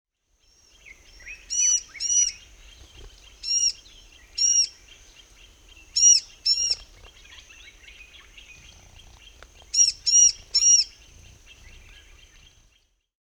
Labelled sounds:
Tawny-flanked Prinia (Prinia subflava)
- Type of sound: call
- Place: Makhado Local Municipality (near Louis Trichardt), Vhembe District Municipality, Limpopo, South Africa
- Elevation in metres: 1100
- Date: 2023-09-02 17:00